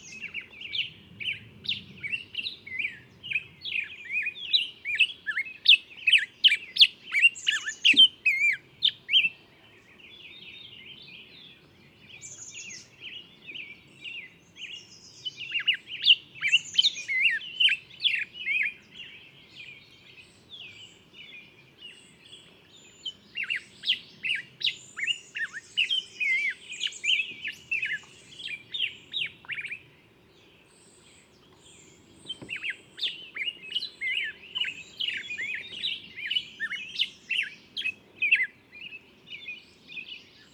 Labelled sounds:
Black-headed Grosbeak (Pheucticus melanocephalus)
- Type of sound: song